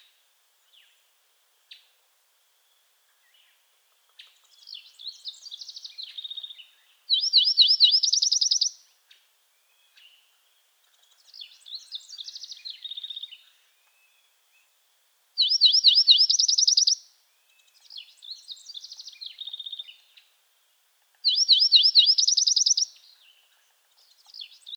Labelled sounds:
Yellow-eyed Junco (Junco phaeonotus)
- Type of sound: song